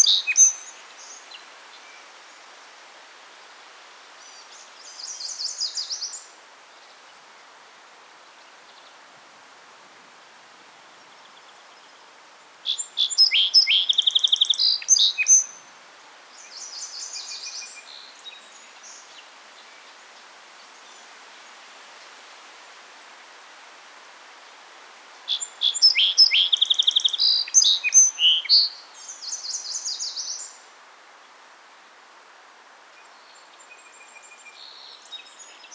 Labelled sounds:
Song Sparrow (Melospiza melodia)
- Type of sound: song